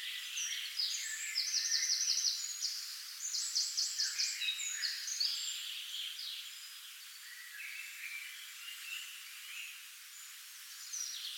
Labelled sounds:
Eurasian Wren (Troglodytes troglodytes)
- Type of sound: song